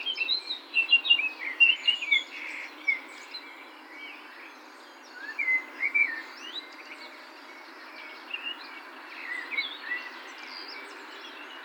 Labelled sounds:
Common Blackbird (Turdus merula)